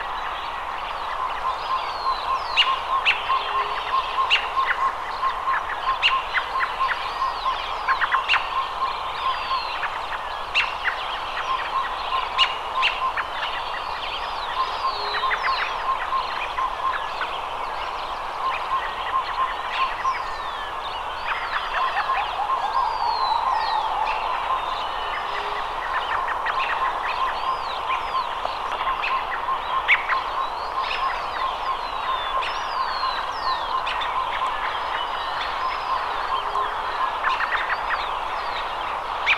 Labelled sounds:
Guatemalan Pygmy Owl (Glaucidium cobanense)
- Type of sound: song
- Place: Ocosingo road, Chiapas, Mexico
- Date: 2003-04-13 06:00
- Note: ID certainty 90%. (Archiv. tape 166 side A track 40 seq. B)